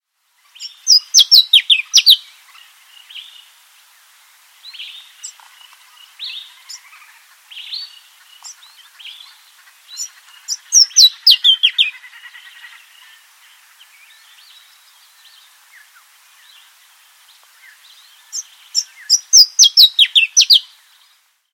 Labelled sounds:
Grey Sunbird (Cyanomitra veroxii)
- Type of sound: song
- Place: Tharfield (near Port Alfred), Eastern Cape, South Africa
- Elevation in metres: 20
- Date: 2020-08-22 08:16